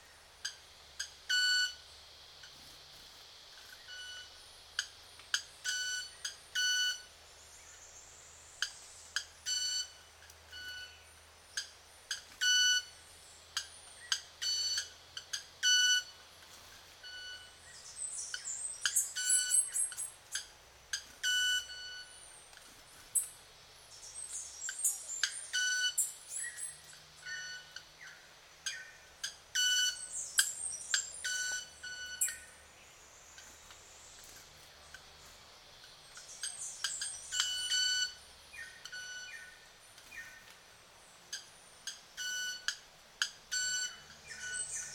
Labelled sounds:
Club-winged Manakin (Machaeropterus deliciosus)
- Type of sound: song